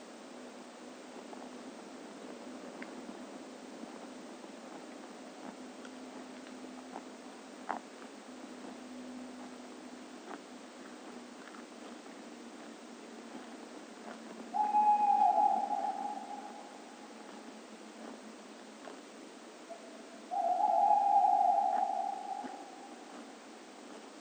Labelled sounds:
Tawny Owl (Strix aluco)
- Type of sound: call